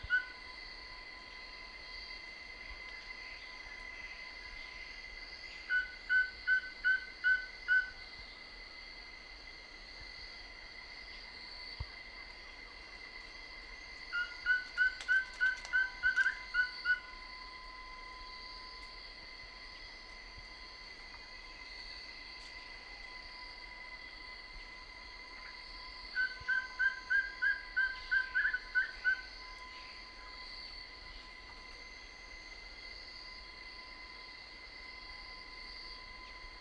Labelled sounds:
Wing-barred Piprites (Piprites chloris)
- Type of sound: song